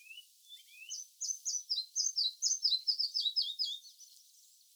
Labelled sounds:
Red-breasted Flycatcher (Ficedula parva)
- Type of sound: song
- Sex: male
- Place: Ouessant, Cost Ar Reun, France
- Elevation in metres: 20
- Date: 2023-05-21 11:00
- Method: in the hand
- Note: filter low frequences